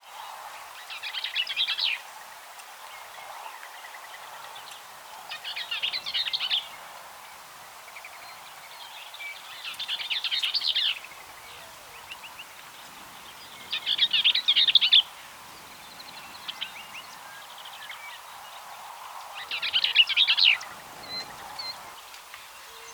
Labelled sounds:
Bell's Vireo (Vireo bellii)
- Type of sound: song
- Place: North of Red Lion SWA, Logan County, Colorado, United States
- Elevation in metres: 1100
- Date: 2017-05-24 11:10
- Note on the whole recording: Natural vocalization of bird in a thick hedgerow. Near the end of the recording the other bird started singing